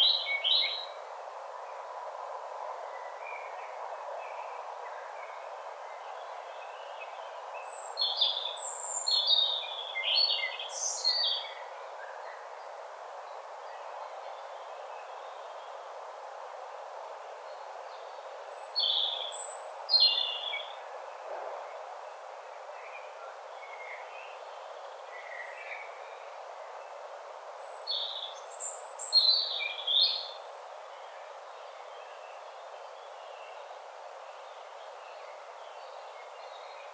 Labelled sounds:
European Robin (Erithacus rubecula)
- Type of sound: song